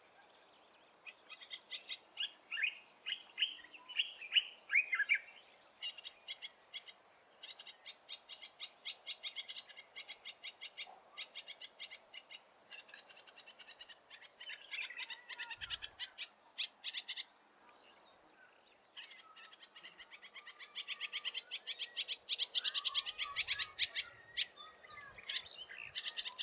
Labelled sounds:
Dark-capped Bulbul (Pycnonotus tricolor)
- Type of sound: song